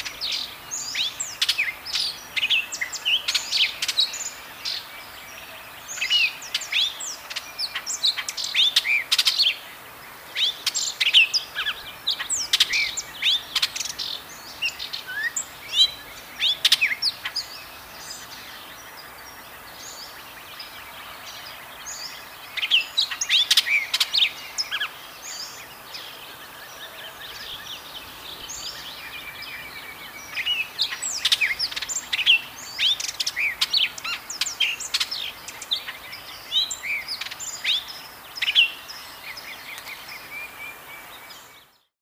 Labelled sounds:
Hooded Oriole (Icterus cucullatus)
- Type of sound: song